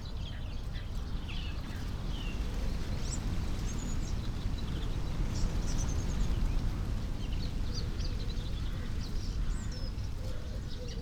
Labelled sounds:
European Robin (Erithacus rubecula)
- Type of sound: song